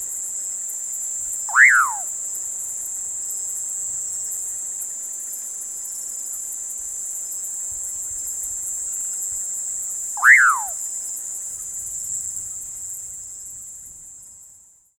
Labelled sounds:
Pauraque (Nyctidromus albicollis)
- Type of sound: song